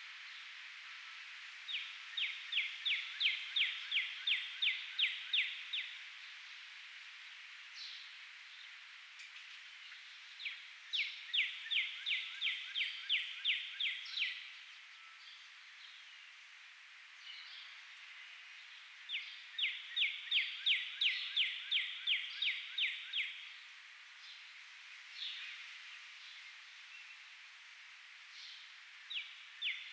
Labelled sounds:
Northern Cardinal (Cardinalis cardinalis)